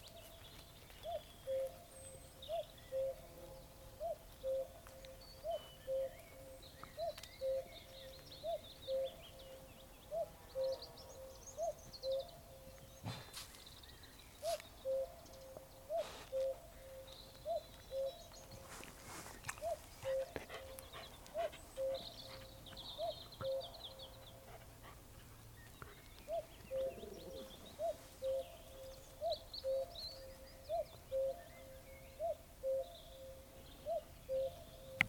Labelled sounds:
Common Cuckoo (Cuculus canorus)
- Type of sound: song